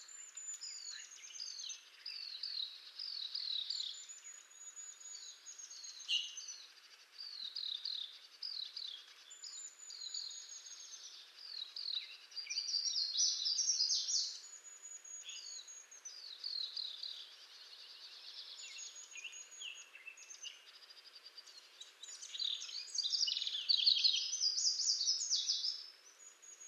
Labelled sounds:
Red-faced Warbler (Cardellina rubrifrons)
- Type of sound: song